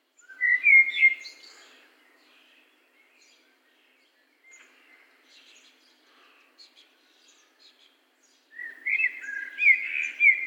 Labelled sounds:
Common Blackbird (Turdus merula)